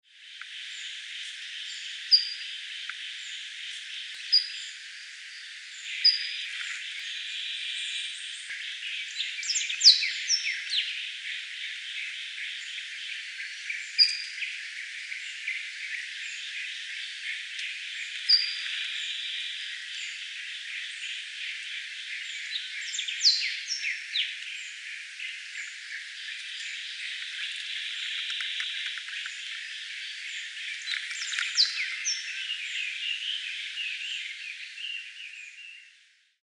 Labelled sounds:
Abbott's Starling (Poeoptera femoralis)
- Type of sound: call, song
- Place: Gatwamba Forest, Kenya
- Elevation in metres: 2300
- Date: 2015-11-02 11:00
- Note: See comments for XC289782